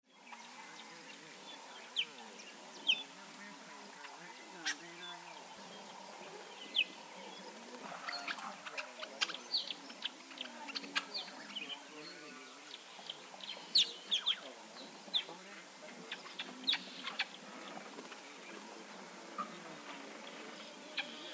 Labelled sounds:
Village Weaver (Ploceus cucullatus)
- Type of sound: call, flight call
- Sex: female, male
- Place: East part of Queen Elizabeth National Park, Uganda
- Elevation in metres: 950
- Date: 2015-03-03 08:48